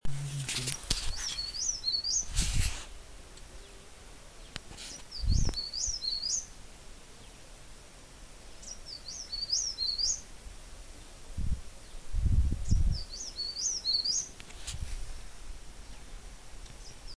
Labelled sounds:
Grey-breasted Prinia (Prinia hodgsonii)
- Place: BELGAUM KARNATAKA INDIA, India
- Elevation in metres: 780
- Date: 2012-09-23